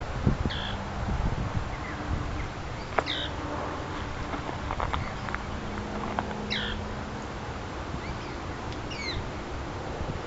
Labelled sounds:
White-whiskered Spinetail (Synallaxis candei)
- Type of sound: call
- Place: Jiménez, Lara, Venezuela
- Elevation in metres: 700
- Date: 2011-03-18 11:00